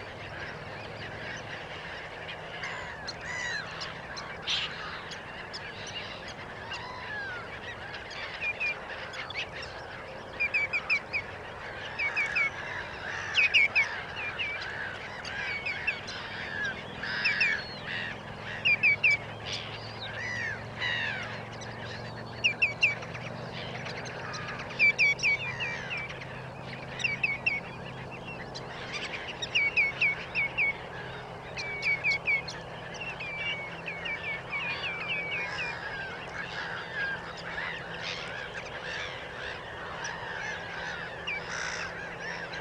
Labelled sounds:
Common Greenshank (Tringa nebularia)